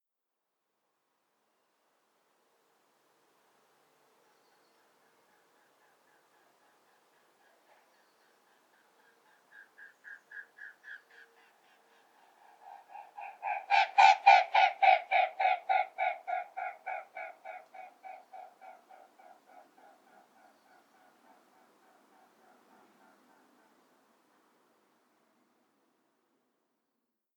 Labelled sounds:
Mute Swan (Cygnus olor)
- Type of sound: wingbeats
- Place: Arnhem, Arnhem, Gelderland, Netherlands
- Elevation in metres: 10
- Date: 2017-10-08 09:55